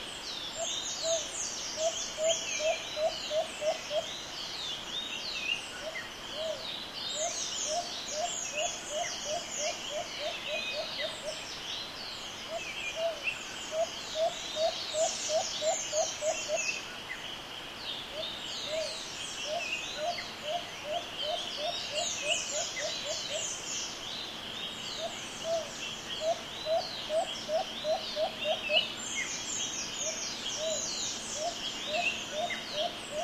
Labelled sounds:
White-eared Brown Dove (Phapitreron leucotis)
- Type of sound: song